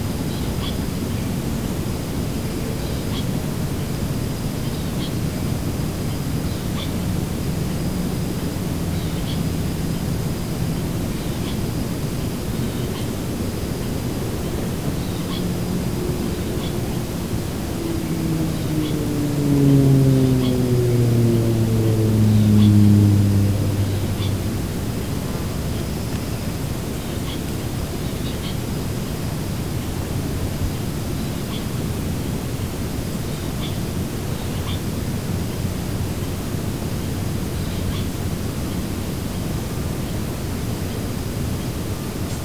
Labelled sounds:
King Vulture (Sarcoramphus papa)
- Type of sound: wing sounds